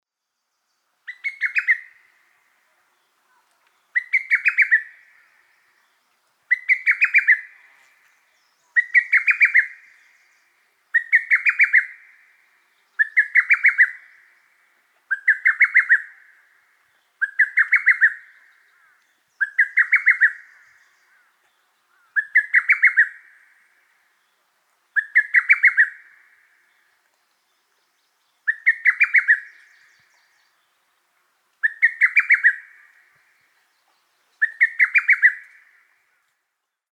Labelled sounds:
Lesser Cuckoo (Cuculus poliocephalus)
- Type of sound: song
- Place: Baihuashan, Beijing, Beijing Shi, China
- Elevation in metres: 1600
- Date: 2020-06-25 16:30